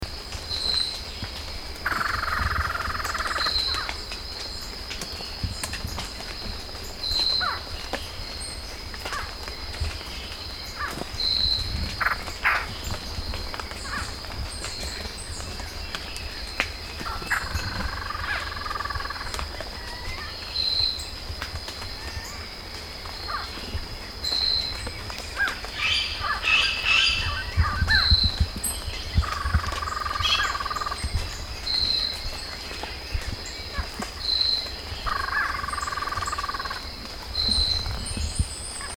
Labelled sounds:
Sooretama Slaty Antshrike (Thamnophilus ambiguus)
- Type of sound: call
- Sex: female, male
- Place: RPPN Estação Veracel, Porto Seguro-BA, Bahia, Brazil
- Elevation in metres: 80
- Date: 2022-07-03 07:00